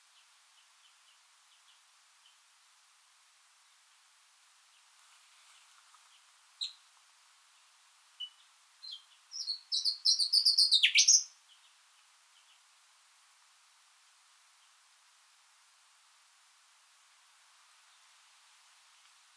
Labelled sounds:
Noisy Scrubbird (Atrichornis clamosus)
- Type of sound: song
- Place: Cheynes, City of Albany, Western Australia, Australia
- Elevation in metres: 10
- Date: 2019-11-13 14:00
- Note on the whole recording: Audio captured using Zoom F1 & SSH-6 mike (bird still not seen!)